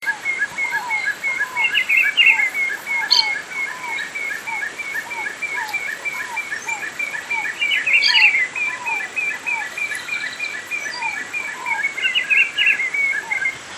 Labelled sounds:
Black-fronted Nunbird (Monasa nigrifrons)
- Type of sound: song
- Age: adult
- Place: Firminópolis, Goiás, Brazil
- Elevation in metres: 600
- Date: 2022-03-18 8:06